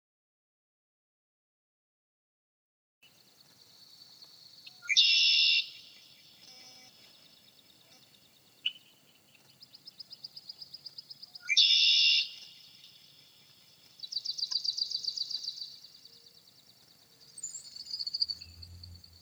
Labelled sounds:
Red-winged Blackbird (Agelaius phoeniceus)
- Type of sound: song
- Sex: male
- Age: adult
- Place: Harmony (near Ashville), Chautauqua County, New York, United States
- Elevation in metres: 440
- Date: 2020-04-20 07:00
- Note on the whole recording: Normalized to -3db. High Pass filter at 250hz & Noise Reduction